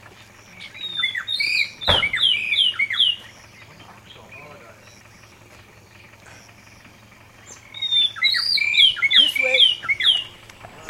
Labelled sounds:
White-browed Robin-Chat (Cossypha heuglini)
- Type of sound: song
- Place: Lake Mburo National Park, Uganda
- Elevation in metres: 1300
- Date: 2013-02-16 08:00